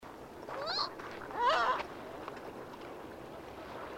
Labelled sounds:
Audouin's Gull (Ichthyaetus audouinii)
- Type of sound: call, flight call
- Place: Delta de l'Ebre, El Montsià, Catalunya, Spain
- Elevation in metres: 0
- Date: 2019-02-08 11:30
- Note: A couple of individuals, calls when they were flushed